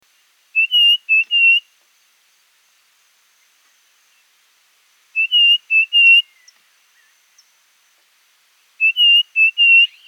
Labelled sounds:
Rufous-naped Lark (Mirafra africana)
- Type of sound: song
- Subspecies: athi
- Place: Arusha National Park, road to Momela Lakes, Arumeru, Arusha Region, Tanzania
- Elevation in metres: 1500
- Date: 2017-11-09 06:51